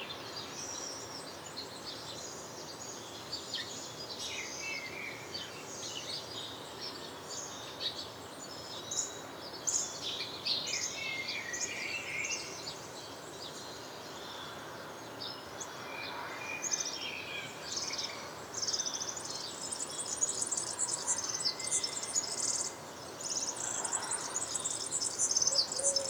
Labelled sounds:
European Serin (Serinus serinus)
- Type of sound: song